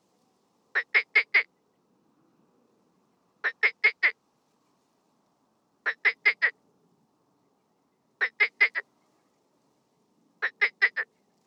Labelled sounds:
Balkan frog (Pelophylax kurtmuelleri)
- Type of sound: advertisement call